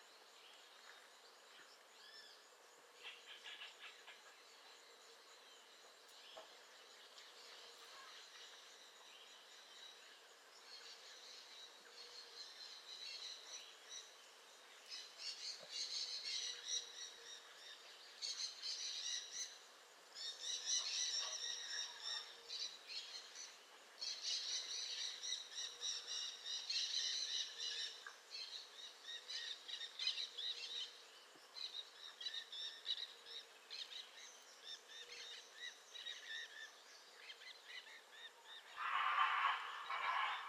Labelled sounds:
Blue-throated Piping Guan (Pipile cumanensis)
- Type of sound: song